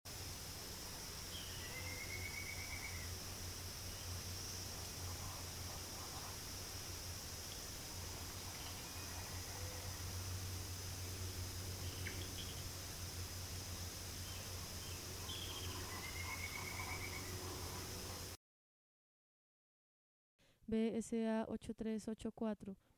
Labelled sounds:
Rusty-breasted Antpitta (Grallaricula ferrugineipectus)
- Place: Vereda Los Bohíos, Hacienda Tintiná, Cuenca río Tapias, Guadual y borde de cañada, Colombia
- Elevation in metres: 830
- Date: 2002-03-02